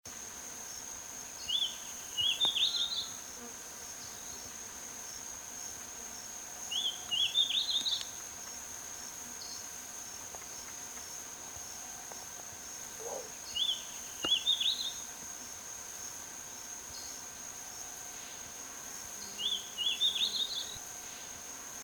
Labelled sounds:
Blue Bunting (Cyanocompsa parellina)
- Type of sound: song
- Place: Rio Bravo Research Area, Orange Walk Dist., Belize
- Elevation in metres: 100
- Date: 1994-02-26